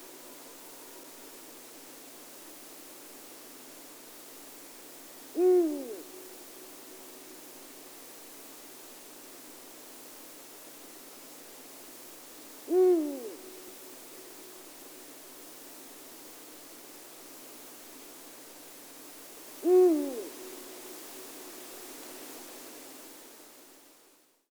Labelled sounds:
Eurasian Eagle-Owl (Bubo bubo)
- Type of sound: song